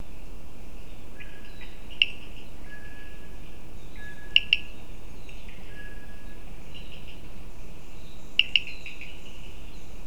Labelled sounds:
Palani Laughingthrush (Montecincla fairbanki)
- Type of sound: song
- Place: Kodaikanal, Dindigul, Tamil Nadu, India
- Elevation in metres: 2100
- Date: 2018-08-13 13:00